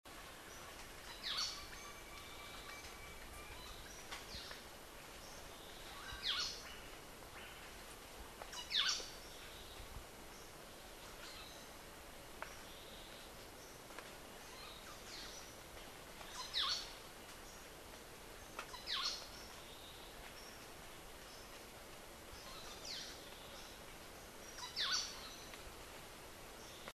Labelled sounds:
Blue-capped Ifrit (Ifrita kowaldi)
- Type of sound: call?
- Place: 'Ambua Lodge', Southern Highlands, Papua New Guinea
- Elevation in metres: 2200